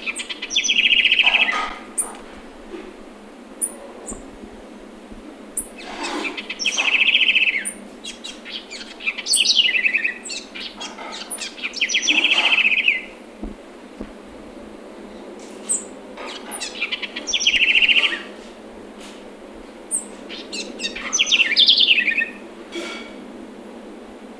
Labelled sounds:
House Wren (Troglodytes aedon)